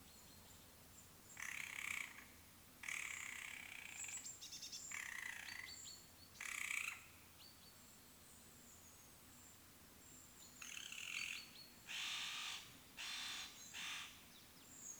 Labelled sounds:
Spotted Nutcracker (Nucifraga caryocatactes)
- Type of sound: alarm call
- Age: adult
- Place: Elkšņi, Elkšņu pagasts, Viesīte Municipality, Latvia
- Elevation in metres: 110
- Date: 2020-09-06 10:24